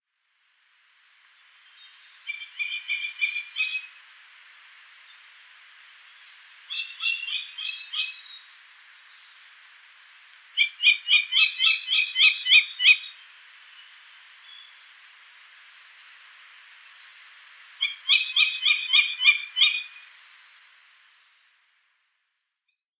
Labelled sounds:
Tawny Owl (Strix aluco)
- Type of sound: alarm call, call
- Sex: female
- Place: Val di Zoldo, Belluno, Veneto, Italy
- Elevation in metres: 850
- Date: 2019-06-16 04:30